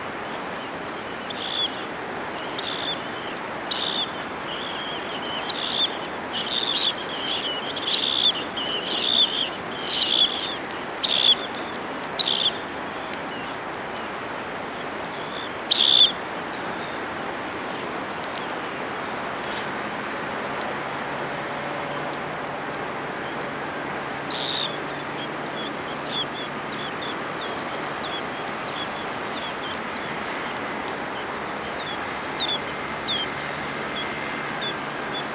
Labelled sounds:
Dunlin (Calidris alpina)